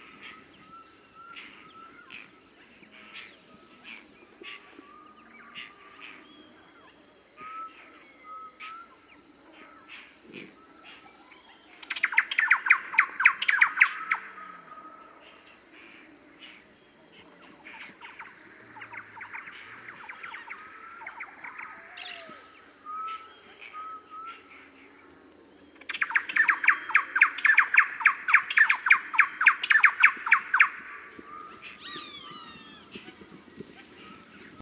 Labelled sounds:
Thrush-like Wren (Campylorhynchus turdinus)